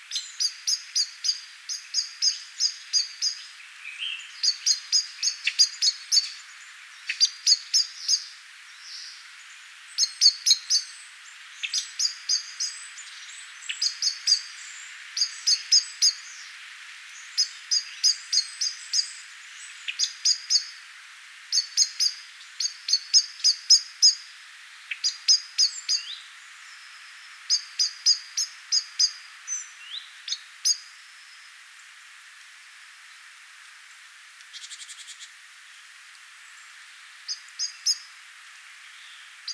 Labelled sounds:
Common Blackbird (Turdus merula)